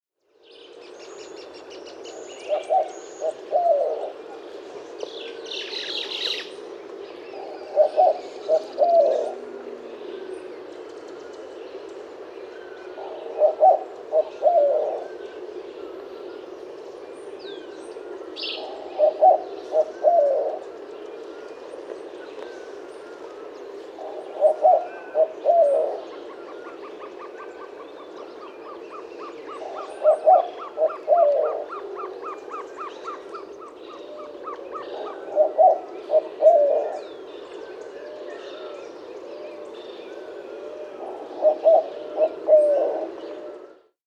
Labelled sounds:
White-winged Dove (Zenaida asiatica)
- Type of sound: song
- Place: Guacimo road north of Tarcoles river, Puntarenas, Costa Rica
- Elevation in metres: 10
- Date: 2010-03-24 06:20
- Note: (Background:Striped Cuckoo, Boat-billed Flycatcher)